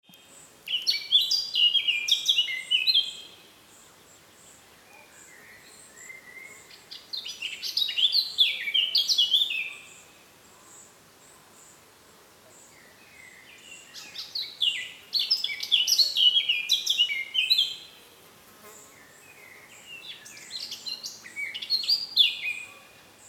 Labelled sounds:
Eurasian Blackcap (Sylvia atricapilla)
- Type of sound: song
- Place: Alytaus seniūnija (near Alytus), Alytaus miesto savivaldybė, Alytaus apskritis, Lithuania
- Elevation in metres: 70
- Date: 2018-06-26 18:30